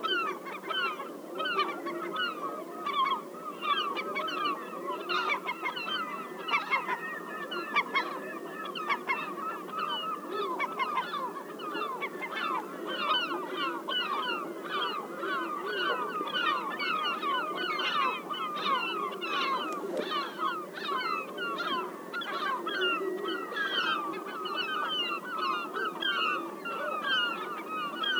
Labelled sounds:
American Herring Gull (Larus smithsonianus)